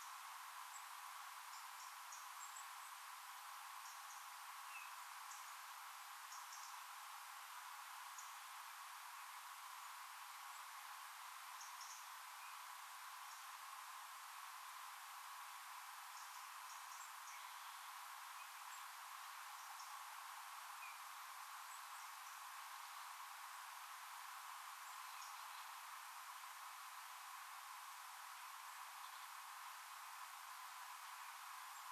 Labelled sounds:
Eurasian Blue Tit (Cyanistes caeruleus)
- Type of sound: alarm